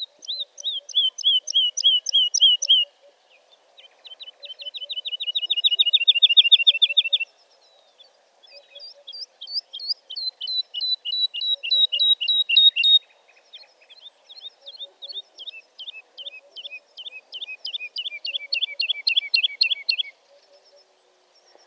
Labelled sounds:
Woodlark (Lullula arborea)
- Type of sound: song